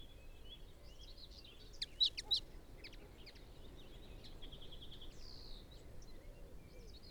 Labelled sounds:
Common Linnet (Linaria cannabina)
- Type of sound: song
- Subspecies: cannabina
- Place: Ryedale District (near Helperthorpe), North Yorkshire, England, United Kingdom
- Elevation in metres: 90
- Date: 2021-05-09 06:32